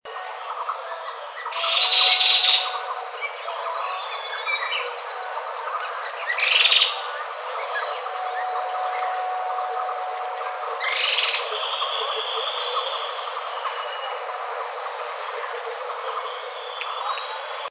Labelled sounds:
White-cheeked Laughingthrush (Pterorhinus vassali)
- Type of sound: call
- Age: adult
- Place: Ta Nung Valley, Da Lat, Vietnam
- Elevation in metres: 1200
- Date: 2023-03-18 09:00